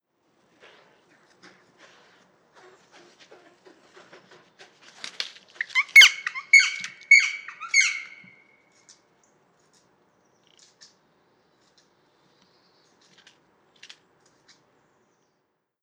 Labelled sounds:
Black Woodpecker (Dryocopus martius)
- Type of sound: call, wing beats
- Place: Rönnholmen, Västerbottens län, Sweden
- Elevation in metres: 0
- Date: 2021-09-17 11:00
- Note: BW landing and climbing a pine tree